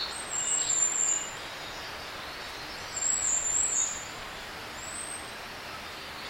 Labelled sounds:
Yellow-breasted Warbler (Phylloscopus montis)
- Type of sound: song
- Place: Mount Kinabalu, Bukit Ular trail, Sabah, Borneo, Malaysia
- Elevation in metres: 1900
- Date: 2013-08-16 09:00